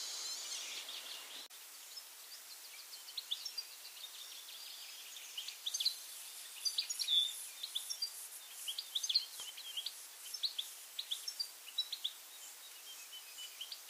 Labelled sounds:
European Goldfinch (Carduelis carduelis)